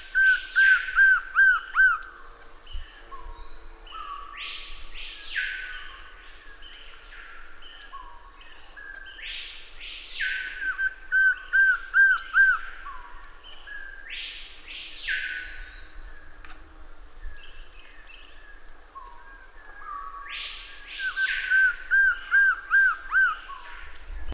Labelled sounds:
Collared Trogon (Trogon collaris)
- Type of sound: song